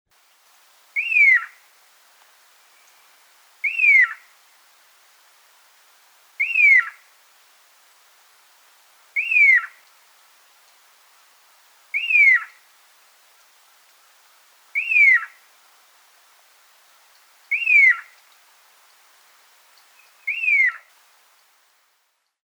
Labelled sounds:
Ocellated Tapaculo (Acropternis orthonyx)
- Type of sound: song
- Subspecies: infuscatus
- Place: Pichincha: upper Chiriboga road, Ecuador
- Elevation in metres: 3000